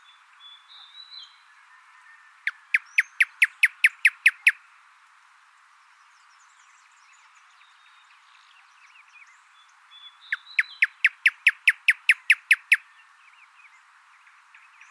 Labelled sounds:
Elegant Crescentchest (Melanopareia elegans)
- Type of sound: song
- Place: Rumi Wilco, Vilcabamba, Loja, Ecuador
- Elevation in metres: 1500
- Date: 2015-01-06 08:00